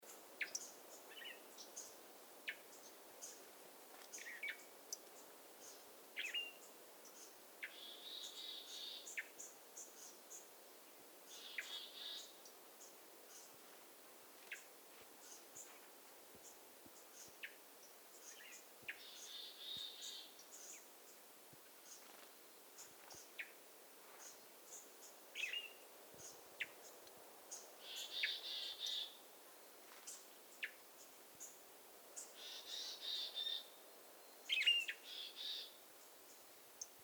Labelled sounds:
Hermit Thrush (Catharus guttatus)
- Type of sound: call
- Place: Observatorio area, Sierra San Pedro Martir, Baja California, Mexico
- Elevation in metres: 2700
- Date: 2006-05-09
- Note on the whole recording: 2nd cut of this individual; chup call